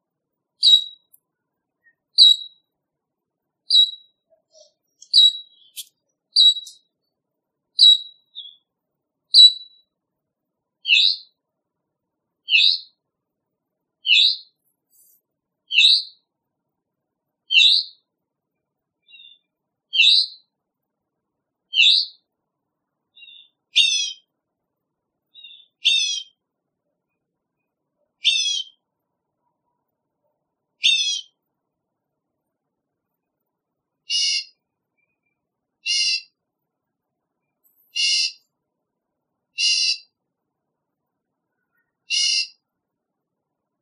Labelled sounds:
Northern Mockingbird (Mimus polyglottos)
- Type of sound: call